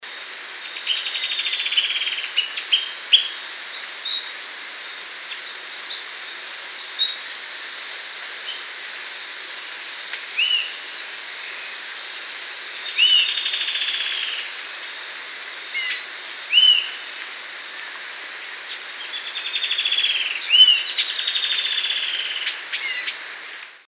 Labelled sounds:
Yellow-breasted Antwren (Herpsilochmus axillaris)
- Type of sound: song
- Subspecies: senex
- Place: Montezuma Peak Road, Pueblo Rico, Risaralda, W Andes - Tatama National Park, Colombia
- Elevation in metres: 1750
- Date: 2012-04-23 10:32
- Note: Montane forest. Not seen. Apparently a pair